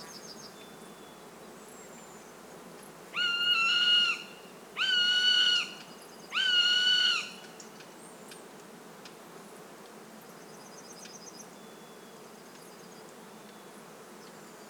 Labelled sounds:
Common Buzzard (Buteo buteo)
- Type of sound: begging call